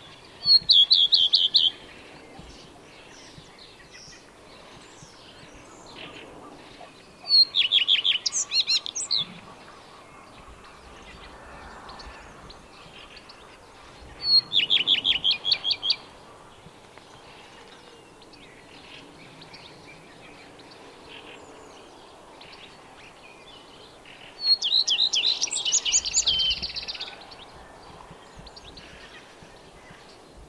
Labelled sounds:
Common Redstart (Phoenicurus phoenicurus)
- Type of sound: song